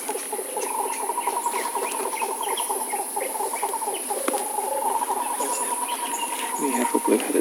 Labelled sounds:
Great Blue Turaco (Corythaeola cristata)
- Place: Rubanda (near Luhizha), Rubanda, Mkoa wa Magharibi, Uganda
- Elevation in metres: 2200
- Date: 2023-05-03 07:30